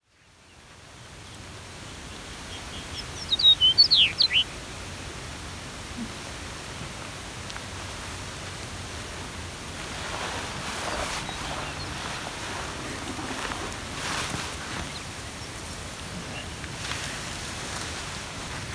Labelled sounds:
Chestnut-collared Longspur (Calcarius ornatus)
- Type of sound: call, song
- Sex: male
- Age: adult
- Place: CR 47, Weld County, Colorado, United States
- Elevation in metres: 1600
- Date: 2021-07-11 9:03
- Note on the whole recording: natural vocalization from male larking in prairie